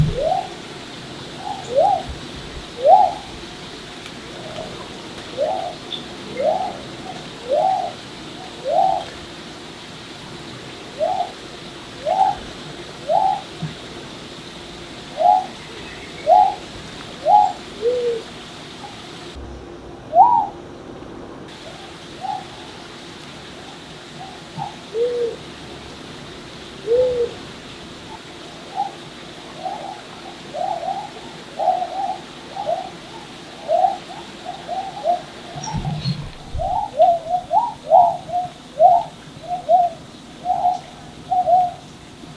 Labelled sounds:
Little Cuckoo-Dove (Macropygia ruficeps)
- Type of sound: song
- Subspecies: malayana
- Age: adult
- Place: Peninsular Malaysia (near Tanah Rata), Pahang, Malaysia
- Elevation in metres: 1500
- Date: 2020-08-06 12:00
- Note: There were more than 20 Little Cuckoo-Doves in a dense clump of trees and bushes. I watched the courtship chase and calls of the group. Some of the calls are the ‘woo’ courtship calls (see Wells 1999). I am sure there is some admixture of Barred Cuckoo-Dove calls that were roosting at the same site